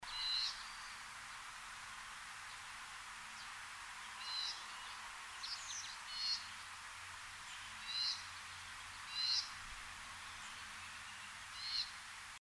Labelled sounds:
Warbling Vireo (Vireo gilvus)
- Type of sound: call
- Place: Jacobson Park, Fayette County, Kentucky, United States
- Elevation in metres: 300
- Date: 2015-05-03